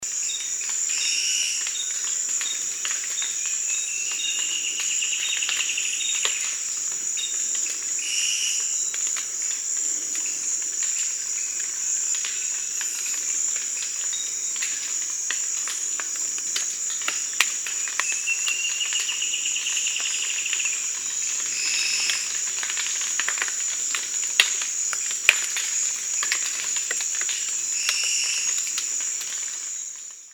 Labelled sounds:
Snethlage's Tody-Tyrant (Hemitriccus minor)
- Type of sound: song
- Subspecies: minor
- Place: Caxiuanã Scientific Station, Brazil
- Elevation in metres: 12
- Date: 2005-11-07 06:46